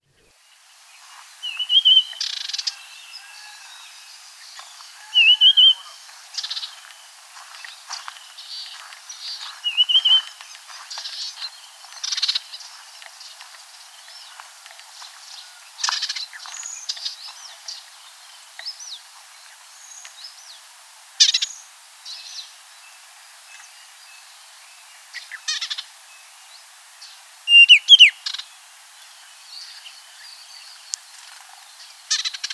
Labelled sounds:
Marshall's Iora (Aegithina nigrolutea)
- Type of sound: song
- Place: Talamalai R.F., Erode, Tamil Nadu, India
- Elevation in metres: 300
- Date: 2018-02-14 08:30